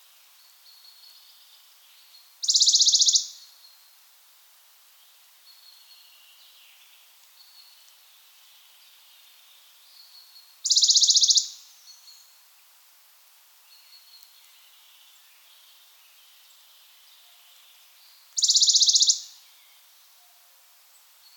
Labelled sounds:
Western Bonelli's Warbler (Phylloscopus bonelli)
- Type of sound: song